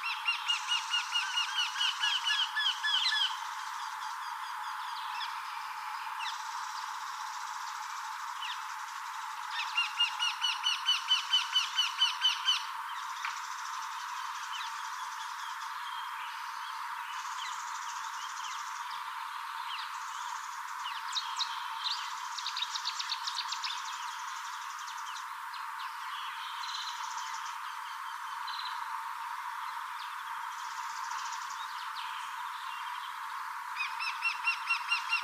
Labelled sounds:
Eurasian Wryneck (Jynx torquilla)
- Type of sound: song